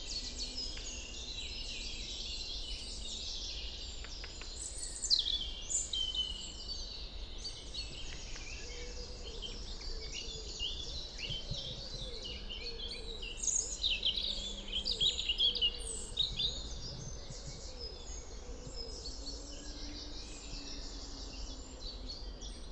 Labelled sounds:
European Robin (Erithacus rubecula)
- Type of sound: song